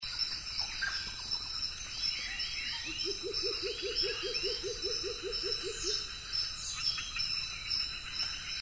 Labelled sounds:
Banggai Fruit Dove (Ptilinopus subgularis)
- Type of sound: song
- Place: north of Kawalu, Peleng (site 1), Indonesia
- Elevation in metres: 50
- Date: 2011-06-27 05:30
- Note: single song phrase